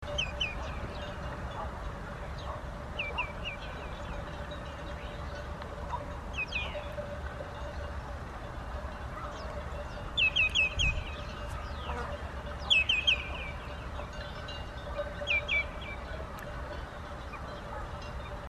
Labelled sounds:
Common Greenshank (Tringa nebularia)
- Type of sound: flight call
- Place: Paul de Lagos, Lagos, Faro, Portugal
- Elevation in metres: 30
- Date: 2019-08-27 19:36